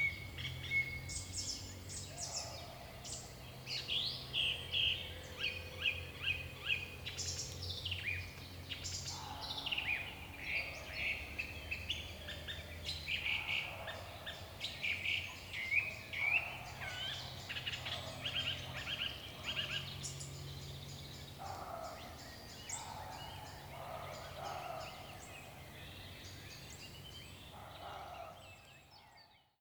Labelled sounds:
Song Thrush (Turdus philomelos)